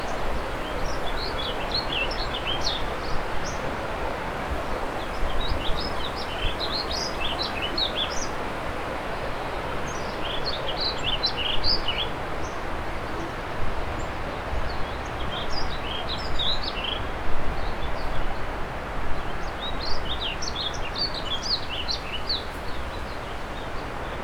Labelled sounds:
Warbling Vireo (Vireo gilvus)
- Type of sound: song
- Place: Missoula, Missoula County, Montana, United States
- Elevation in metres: 950
- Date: 2018-05-25 13:20
- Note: Some background noise from Rattlesnake Creek